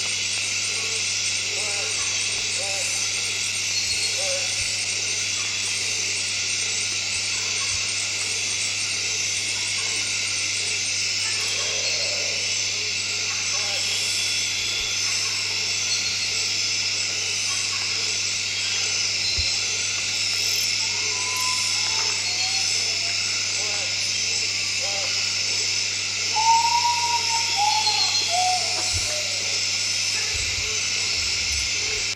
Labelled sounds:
Common Potoo (Nyctibius griseus)
- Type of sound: call